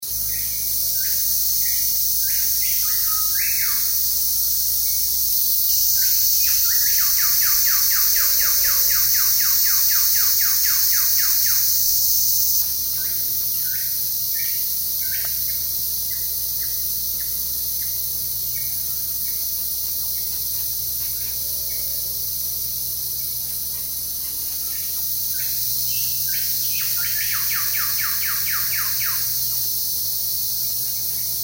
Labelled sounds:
Oriole Whistler (Pachycephala orioloides)
- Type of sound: song
- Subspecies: cinnamomea
- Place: Mt Austen, Guadalcanal, Solomon Islands
- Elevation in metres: 360
- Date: 2006-12-12
- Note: Not seen. Tape ref. R09_0014